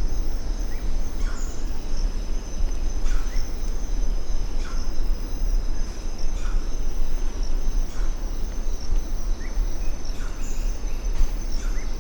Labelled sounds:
Stresemann's Bristlefront (Merulaxis stresemanni)
- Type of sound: call